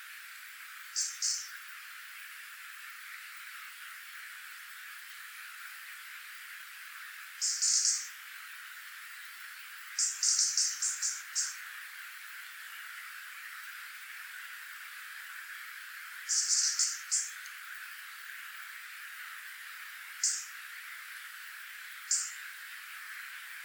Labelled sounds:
European Robin (Erithacus rubecula)
- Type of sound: call